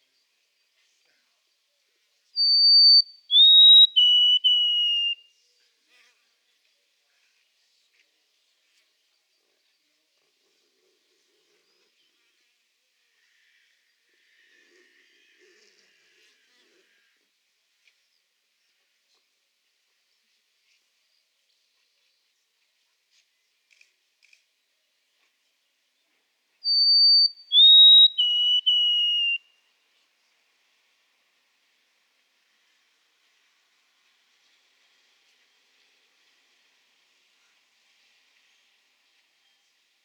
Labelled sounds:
White-throated Sparrow (Zonotrichia albicollis)
- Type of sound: song